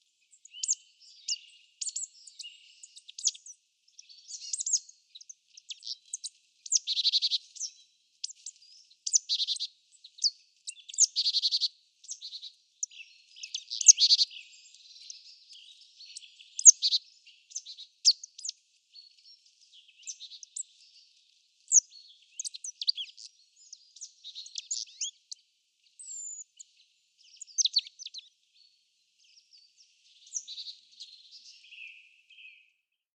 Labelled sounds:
Marsh Tit (Poecile palustris)
- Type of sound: call